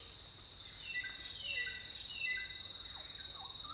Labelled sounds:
Spangled Drongo (Dicrurus bracteatus)
- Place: Alexishafen, Madang, Madang Province, Papua New Guinea
- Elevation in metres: 70
- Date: 2022-04-04 08:00